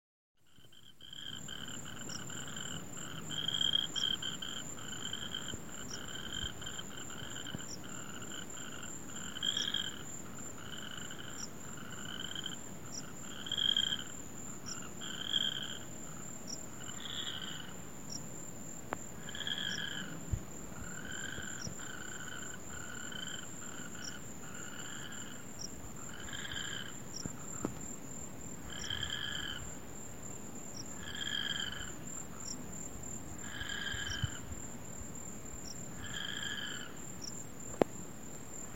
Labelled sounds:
Ocellated Crake (Micropygia schomburgkii)
- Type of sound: call
- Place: Provincia de Puntarenas, Costa Rica
- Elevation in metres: 750
- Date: 2016-11-17 09:00